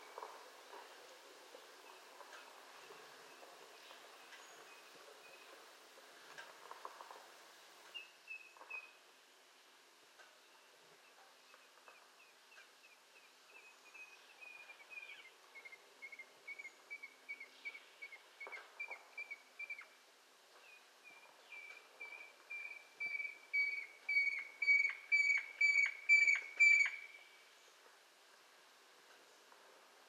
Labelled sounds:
Eared Quetzal (Euptilotis neoxenus)